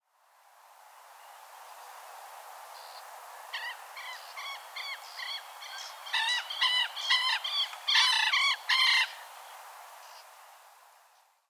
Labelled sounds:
Southern Lapwing (Vanellus chilensis)
- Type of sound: flight call
- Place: Desembocadura del rio Maipo, Chile
- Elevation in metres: 0
- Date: 2022-04-16 11:00